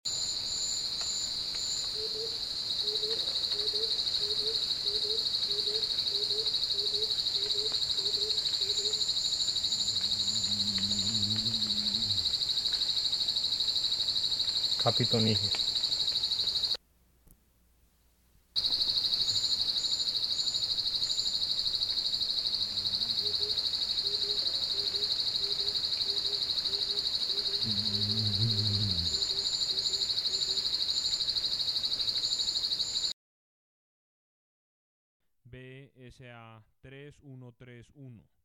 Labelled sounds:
Gilded Barbet (Capito auratus)
- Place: PNN Chiribiquete, cuñaré, Colombia
- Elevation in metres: 350
- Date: 2000-01-11